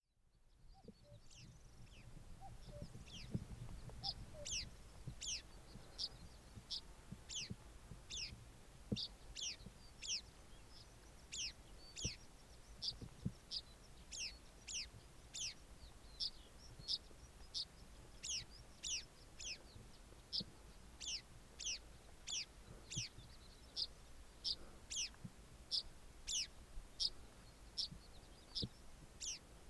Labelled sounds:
Blyth's Pipit (Anthus godlewskii)
- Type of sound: alarm call, call, song
- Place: Yolyn Am, Mongolia
- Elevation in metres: 2300
- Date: 2019-07-11 19:30
- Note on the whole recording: Flight and agitation calls, followed by song flight of breeding bird, one of several on grassy slopes